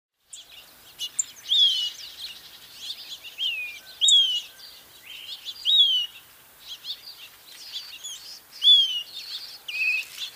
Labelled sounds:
Say's Phoebe (Sayornis saya)
- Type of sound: begging call, call
- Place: Monument Rd and nearby trails, Tijuana River Valley, San Diego, California, United States
- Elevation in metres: 10
- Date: 2019-06-26 08:14